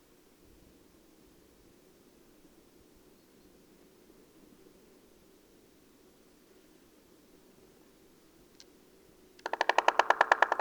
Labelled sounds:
Eurasian Three-toed Woodpecker (Picoides tridactylus)
- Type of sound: drumming